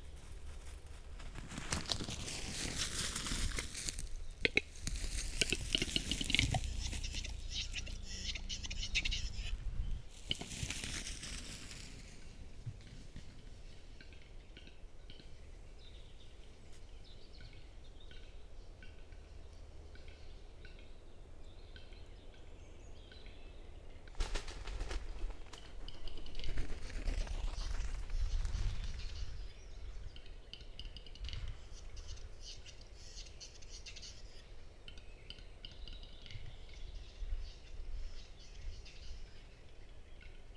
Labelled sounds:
Western Capercaillie (Tetrao urogallus)
- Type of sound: song